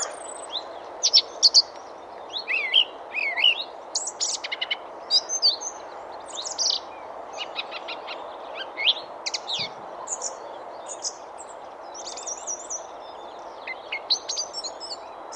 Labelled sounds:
Song Thrush (Turdus philomelos)